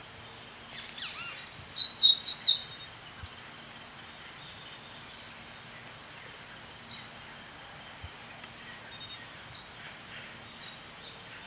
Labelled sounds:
Golden-crowned Warbler (Basileuterus culicivorus)
- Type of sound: song
- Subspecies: auricapilla
- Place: Carmo road, Rio de Janeiro, Brazil
- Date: 2004-07-28 06:00
- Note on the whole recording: ID certainty 100%. (Archiv. tape 325 side A track 30 seq. A)